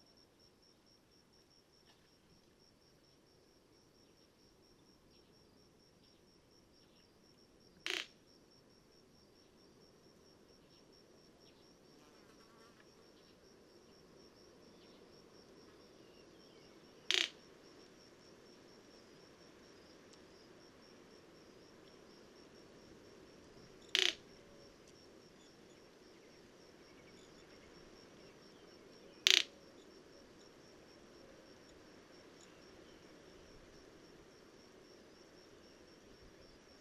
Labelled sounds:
Greater Roadrunner (Geococcyx californianus)
- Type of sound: bill rattle